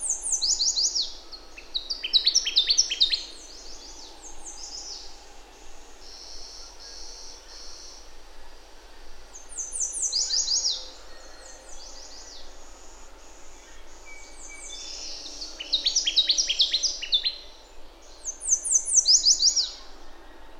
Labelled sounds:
Connecticut Warbler (Oporornis agilis)
- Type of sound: song